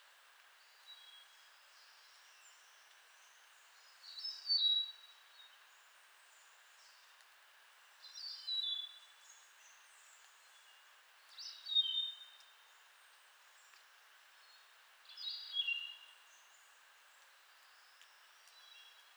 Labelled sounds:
Russet Nightingale-Thrush (Catharus occidentalis)
- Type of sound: song